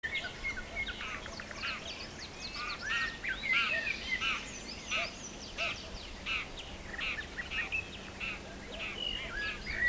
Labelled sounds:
Red-backed Shrike (Lanius collurio)
- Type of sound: call
- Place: Embulatovo, Buinsky District, Republic of Tatarstan, Russian Federation
- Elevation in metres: 90
- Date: 2023-06-17 05:30